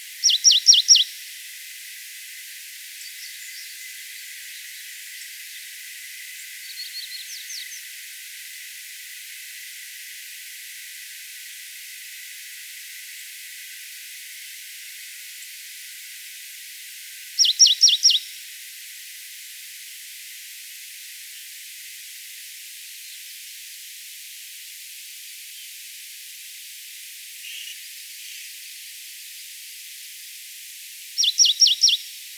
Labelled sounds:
Dusky Warbler (Phylloscopus fuscatus)
- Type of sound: song